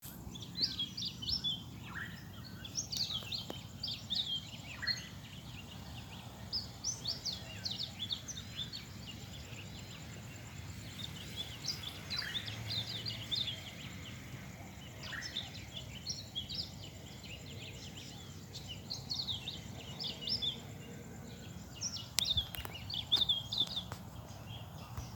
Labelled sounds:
Canary White-eye (Zosterops luteus)
- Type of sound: dawn song
- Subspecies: luteus
- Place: Nightcliff, Darwin Municipality, Northern Territory, Australia
- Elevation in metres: 10
- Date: 2022-02-15 06:23